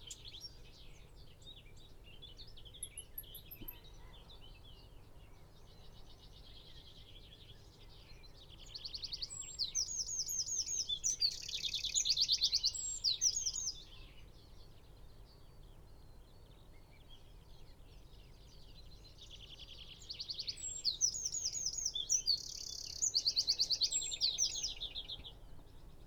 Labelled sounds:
Lesser Whitethroat (Curruca curruca)